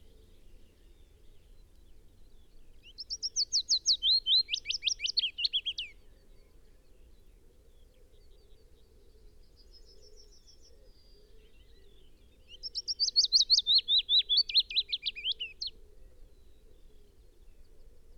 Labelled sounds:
Willow Warbler (Phylloscopus trochilus)
- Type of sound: song